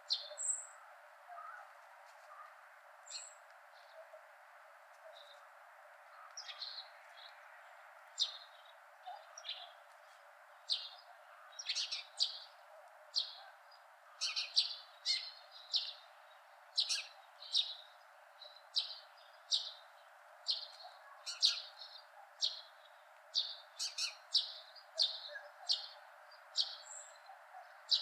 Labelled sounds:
Eurasian Tree Sparrow (Passer montanus)